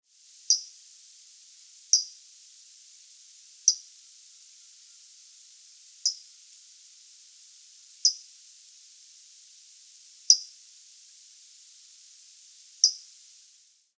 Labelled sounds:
Flavescent Warbler (Myiothlypis flaveola)
- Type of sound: call
- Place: Yaguarete Forest, San Pedro, Paraguay
- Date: 2000-08-12